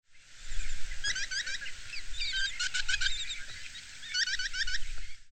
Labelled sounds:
Semipalmated Sandpiper (Calidris pusilla)
- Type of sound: call
- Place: Usulután, El Salvador
- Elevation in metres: 0
- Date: 2016-09-24 09:00